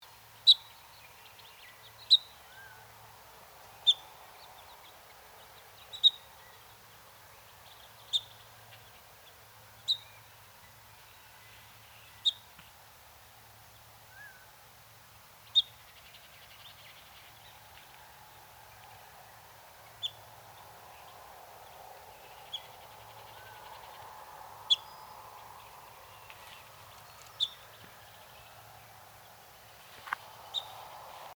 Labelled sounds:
Abert's Towhee (Melozone aberti)
- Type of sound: call
- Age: adult
- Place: Palo Verde Ecological Reserve, Riverside County, California, United States
- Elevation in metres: 90
- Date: 2020-04-01 08:00
- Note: About 10m away in mesquite bosque